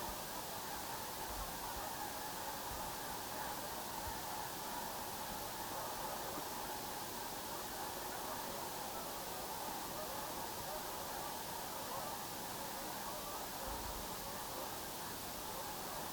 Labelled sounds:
Snow Goose (Anser caerulescens)
- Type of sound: call